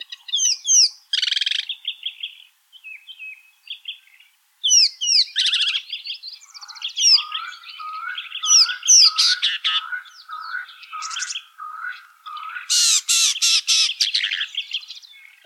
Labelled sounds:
Rattling Cisticola (Cisticola chiniana)
- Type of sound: song
- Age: adult
- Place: City of Matlosana, Southern DC, North West, South Africa
- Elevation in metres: 1400
- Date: 2020-09-05 07:30